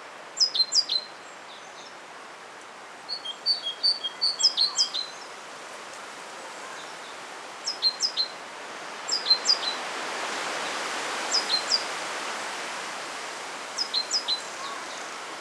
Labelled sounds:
Great Tit (Parus major)
- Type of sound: song